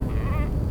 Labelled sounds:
Glossy Ibis (Plegadis falcinellus)
- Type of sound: call
- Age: adult
- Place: Réserve Naturelle Nationale du Marais d'Orx (near Labenne), Landes, Nouvelle-Aquitaine, France
- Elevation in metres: 0
- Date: 2022-08-11 07:00